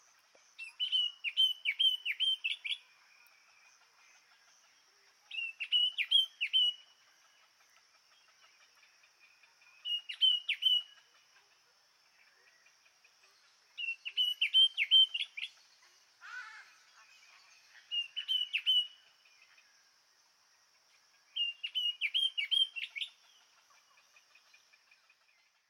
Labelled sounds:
Rüppell's Robin-Chat (Cossypha semirufa)
- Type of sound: song
- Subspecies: intercedens
- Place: Maruri, Nairobi, Kenya
- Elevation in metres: 1600
- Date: 2015-12-07 18:30
- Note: Singing at dusk. Same bird as XC294015, different song